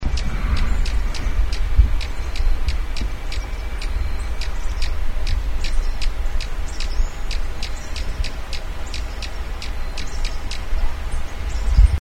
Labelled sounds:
Steely-vented Hummingbird (Saucerottia saucerottei)
- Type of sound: song
- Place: San Bernardo (Cundinamarca), Colombia
- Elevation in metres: 2500
- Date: 2008-08-03